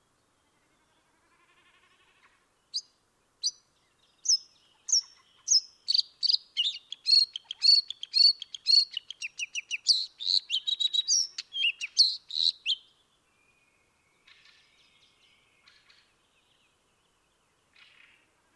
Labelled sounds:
Bluethroat (Luscinia svecica)
- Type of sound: song